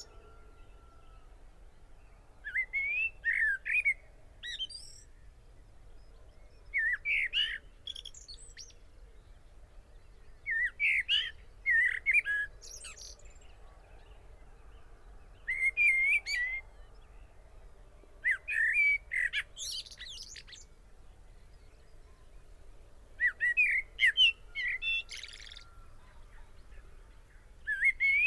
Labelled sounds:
Common Blackbird (Turdus merula)
- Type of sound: song